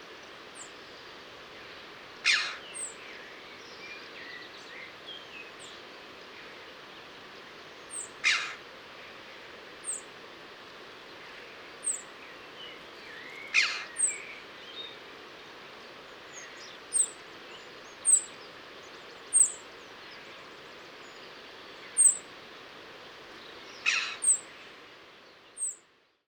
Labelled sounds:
Red-billed Chough (Pyrrhocorax pyrrhocorax)
- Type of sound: call